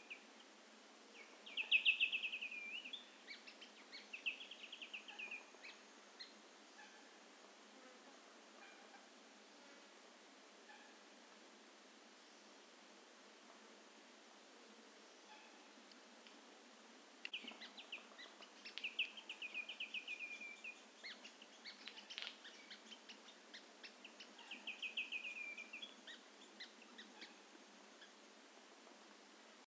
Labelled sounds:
Black-capped Becard (Pachyramphus marginatus)